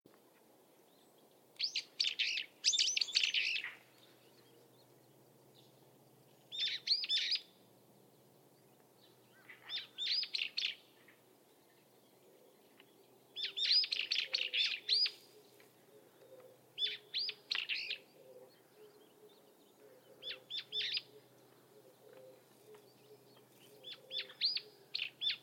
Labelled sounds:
Brown-eared Bulbul (Hypsipetes amaurotis)
- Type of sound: call, song
- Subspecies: amaurotis
- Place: Chilgok-gun, Gyeongsangbuk-do, South Korea
- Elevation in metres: 190
- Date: 2017-04-05 08:30